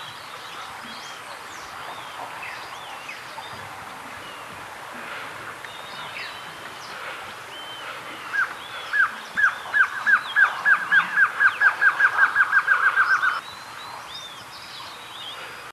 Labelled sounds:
Glossy Antshrike (Sakesphorus luctuosus)
- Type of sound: song